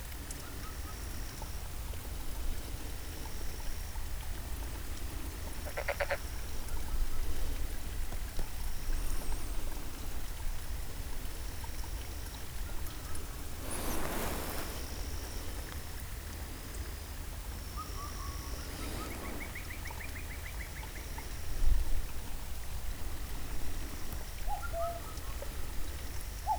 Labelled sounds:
Indian Cuckoo (Cuculus micropterus)